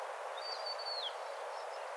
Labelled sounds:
Caspian Tern (Hydroprogne caspia)
- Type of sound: flight call
- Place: Salinas da Ribeira do Almargem, Tavira, Faro, Portugal
- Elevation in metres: 0
- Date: 2021-10-20 09:26